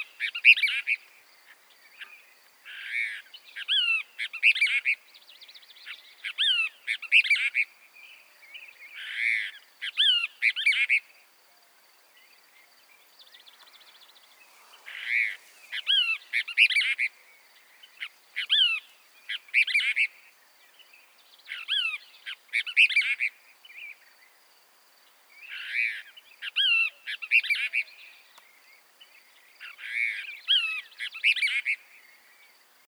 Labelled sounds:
Cassin's Kingbird (Tyrannus vociferans)
- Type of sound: dawn song